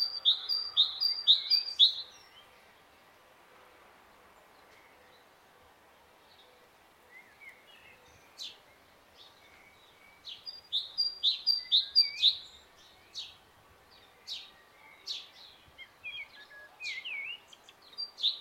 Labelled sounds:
Great Tit (Parus major)
- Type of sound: song